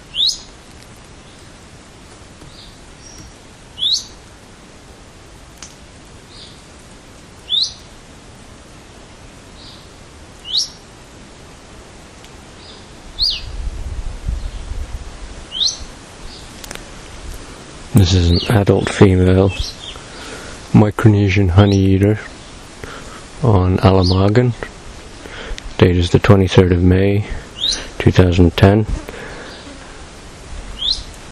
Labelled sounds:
Micronesian Myzomela (Myzomela rubratra)
- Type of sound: call